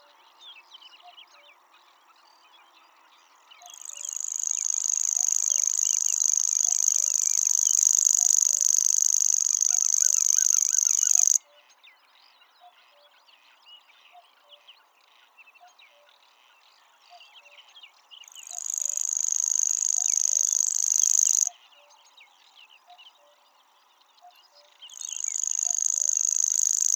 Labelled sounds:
Common Grasshopper Warbler (Locustella naevia)
- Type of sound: song